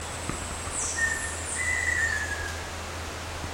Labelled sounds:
Black-faced Antthrush (Formicarius analis)
- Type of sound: song
- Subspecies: saturatus
- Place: Parque Nacional Yacambú, Lara, Venezuela
- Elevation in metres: 1600
- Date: 2011-09-30 07:00